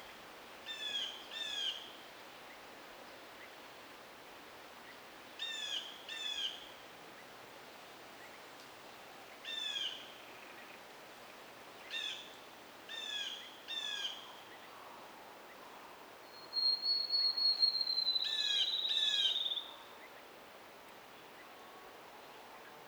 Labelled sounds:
Field Sparrow (Spizella pusilla)
- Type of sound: song
- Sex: male
- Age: adult
- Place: Big Gem Park, Shenandoah Page County, Virginia, United States
- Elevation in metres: 300
- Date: 2023-05-19 11:41